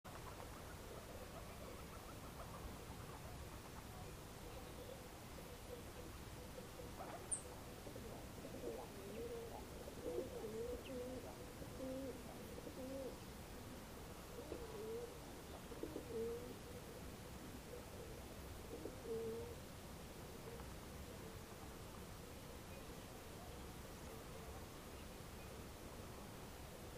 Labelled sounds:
Rock Bunting (Emberiza cia)
- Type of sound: call
- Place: castillo de las guardas, sevilla, andalucía, Spain
- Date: 2014-10-03